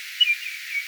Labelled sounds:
Common Greenshank (Tringa nebularia)
- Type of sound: flight call
- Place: Havelland (near Havelaue), Brandenburg, Germany
- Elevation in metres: 20
- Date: 2017-04-15 15:00